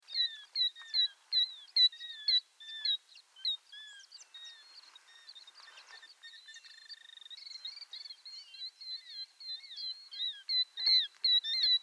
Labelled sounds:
Killdeer (Charadrius vociferus)
- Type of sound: call
- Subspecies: vociferus
- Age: adult
- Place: San Simon Cienega, Cochise County, Arizona, United States
- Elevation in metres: 1100
- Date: 2019-10-19 07:21
- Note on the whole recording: eight birds on the ground, one or two more in flight at different points; migrants